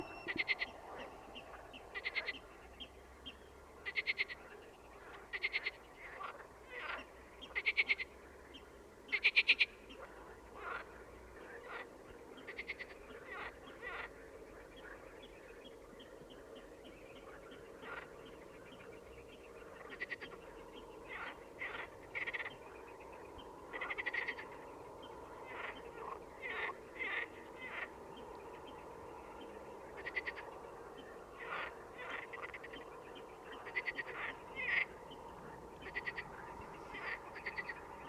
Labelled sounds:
Water Rail (Rallus aquaticus)
- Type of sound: song
- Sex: male
- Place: Marcey-les-Grèves, Manche, Normandie, France
- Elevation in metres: 10
- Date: 2021-06-04 23:00